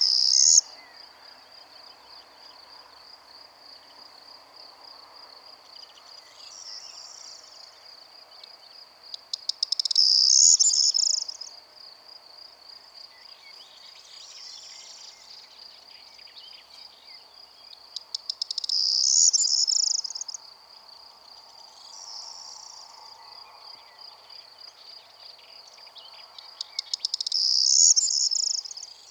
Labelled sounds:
Corn Bunting (Emberiza calandra)
- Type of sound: song